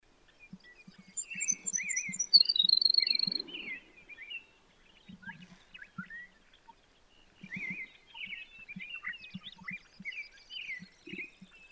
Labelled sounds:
Baird's Sparrow (Centronyx bairdii)
- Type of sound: song
- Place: Old Post No. 43 (near Fir Mountain), Division No. 3, Saskatchewan, Canada
- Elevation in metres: 850
- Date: 2014-06-08 04:48